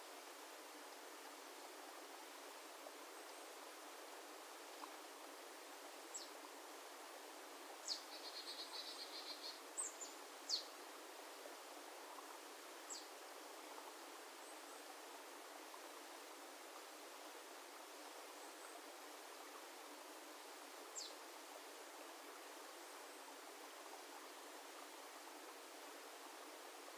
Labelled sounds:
Marsh Tit (Poecile palustris)
- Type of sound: call